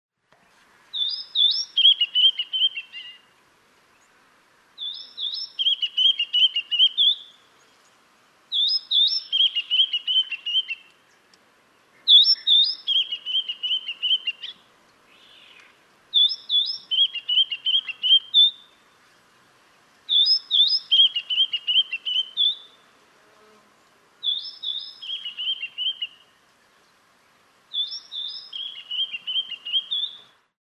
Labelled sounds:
White-browed Scrub Robin (Cercotrichas leucophrys)